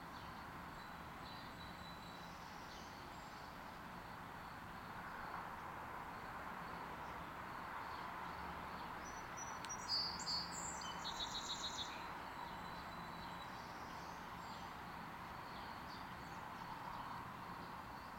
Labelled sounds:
Song Sparrow (Melospiza melodia)
- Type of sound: song